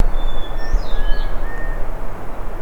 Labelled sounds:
Chestnut-crowned Antpitta (Grallaria ruficapilla)
- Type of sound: song
- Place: Vereda Alfaro, San Mateo, Boyacá, Colombia
- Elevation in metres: 2900
- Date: 2019-07-06 8:00